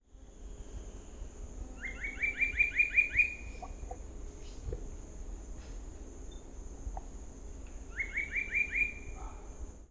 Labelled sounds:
White-eyed Attila (Attila bolivianus)
- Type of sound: call
- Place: Iranduba, Amazonas, Brazil
- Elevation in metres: 20
- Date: 2016-11-05 13:00